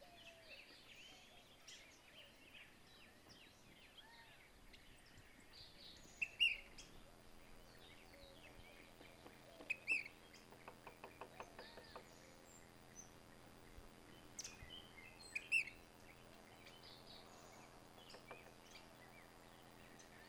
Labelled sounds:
Ash-throated Flycatcher (Myiarchus cinerascens)
- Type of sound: call